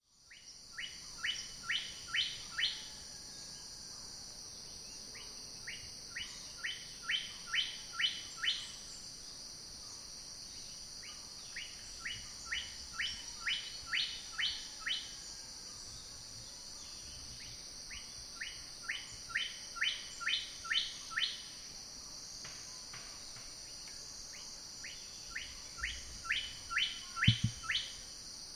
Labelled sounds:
Rusty-breasted Whistler (Pachycephala fulvotincta)
- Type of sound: song
- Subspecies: fulvotincta
- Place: south of Kisol seminary, Indonesia
- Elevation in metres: 220
- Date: 2017-07-16 07:30
- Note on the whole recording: Male seen and singing back in response to playback, then flying across road. In degraded forest